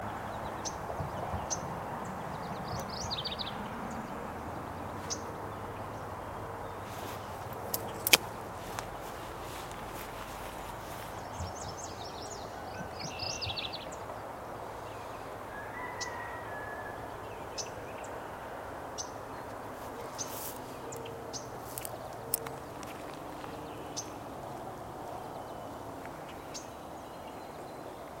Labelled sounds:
Mourning Warbler (Geothlypis philadelphia)
- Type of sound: call, song
- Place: Peterborough, Peterborough County, Ontario, Canada
- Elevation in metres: 220
- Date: 2015-05-14 06:00
- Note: Calling and singing from bush beside path. Got a great look at this bird. Early and thus rare in ebird. Unfortunately Yellow Warbler sings at very similar time to Mourning Warbler